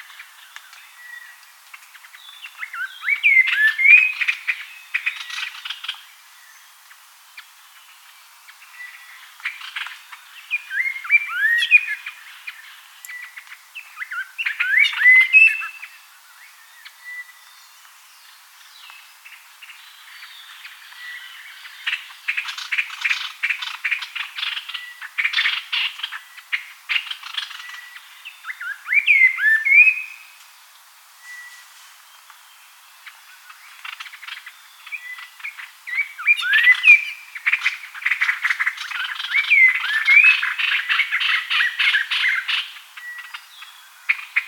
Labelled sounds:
Placid Greenbul (Phyllastrephus placidus)
- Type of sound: call